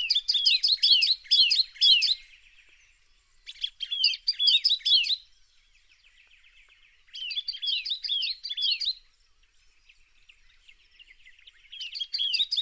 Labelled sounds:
Red-winged Grey Warbler (Drymocichla incana)
- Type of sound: song